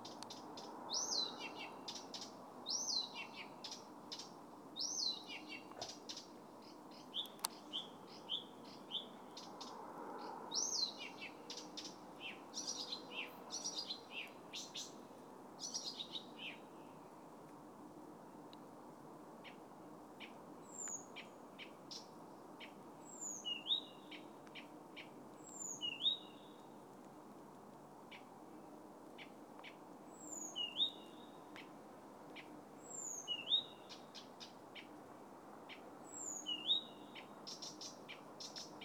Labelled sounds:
Blyth's Reed Warbler (Acrocephalus dumetorum)
- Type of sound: song